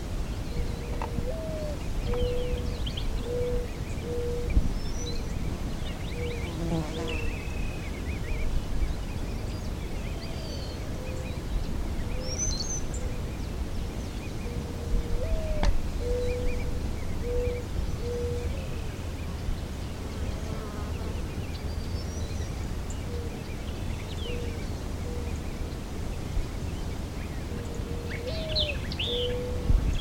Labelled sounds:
White-eyed Vireo (Vireo griseus)
- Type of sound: song